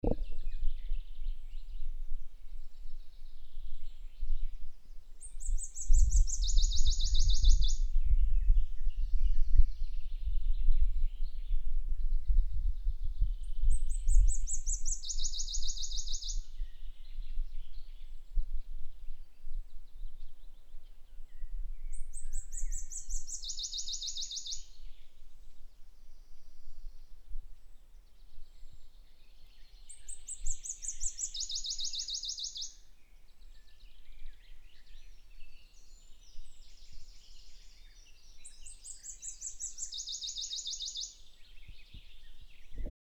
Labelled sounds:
Wood Warbler (Phylloscopus sibilatrix)
- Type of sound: aberrant, song
- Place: Deje, Forshaga Municipality, Värmlands län, Sweden
- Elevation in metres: 80
- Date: 2022-06-05 10:00